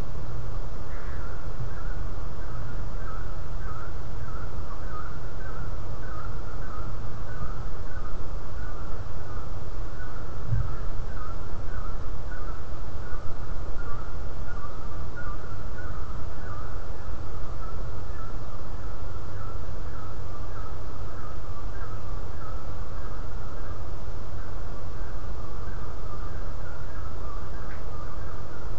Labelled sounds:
Black Tinamou (Tinamus osgoodi)
- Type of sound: song